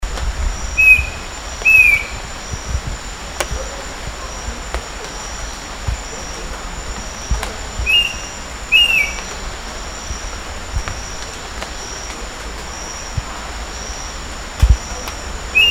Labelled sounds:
Chestnut-backed Antbird (Poliocrania exsul)
- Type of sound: song
- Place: La Selva Biological Station, Sarapiqui, Heredia, Costa Rica
- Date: 2009-07-06 6:22